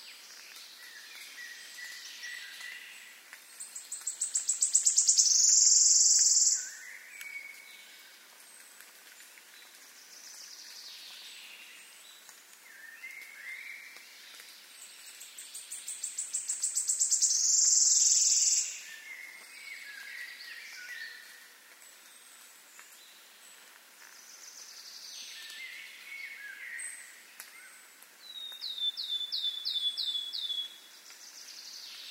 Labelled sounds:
Wood Warbler (Phylloscopus sibilatrix)
- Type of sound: song